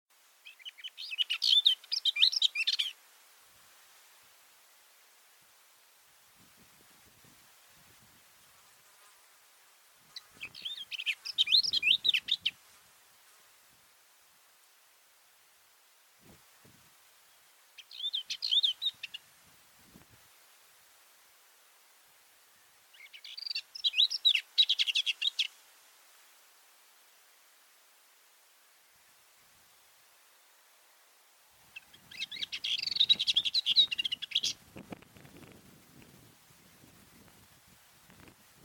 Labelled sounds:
Lesser Whitethroat (Curruca curruca)
- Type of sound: song
- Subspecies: halimodendri
- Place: Topar Village, Almaty Province, Kazakhstan
- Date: 2009-05-16 14:00